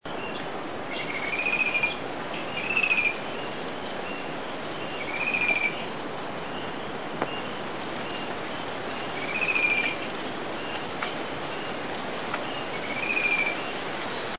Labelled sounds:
White-bellied Tody-Tyrant (Hemitriccus griseipectus)
- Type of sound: trill
- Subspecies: naumburgae
- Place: Goiana, State of Pernambuco, Brazil
- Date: 2004-10-02 09:30
- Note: in the understory of a secondary atlantic forest fragment, near water